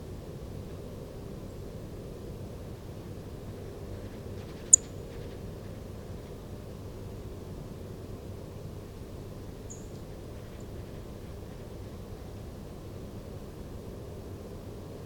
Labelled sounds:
Song Thrush (Turdus philomelos)
- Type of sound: nocturnal flight call
- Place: Arrondissement de Caen (near Feuguerolles-Bully), Calvados, Normandie, France
- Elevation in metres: 60
- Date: 2021-10-28 02:25